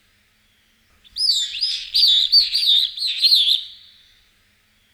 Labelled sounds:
Pallid Swift (Apus pallidus)
- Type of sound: duet
- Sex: female, male
- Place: Sevilla, Spain
- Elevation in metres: 10
- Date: 2018-07-02 21:00
- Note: Birds calling from their nests